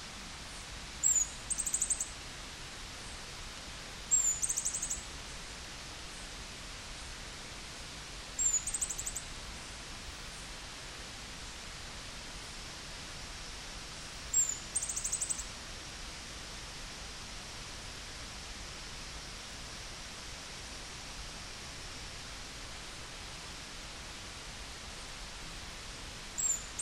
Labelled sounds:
Olive Finch (Arremon castaneiceps)
- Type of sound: song